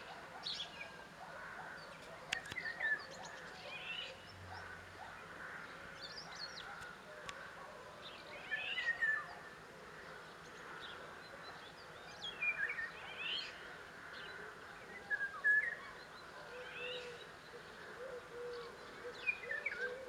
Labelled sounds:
Eurasian Golden Oriole (Oriolus oriolus)